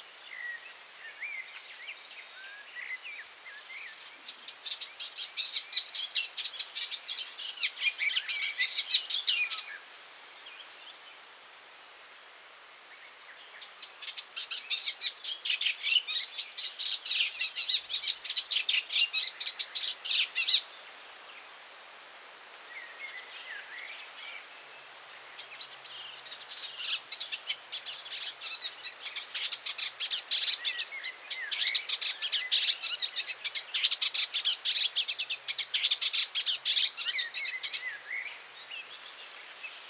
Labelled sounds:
Eastern Olivaceous Warbler (Iduna pallida)
- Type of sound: song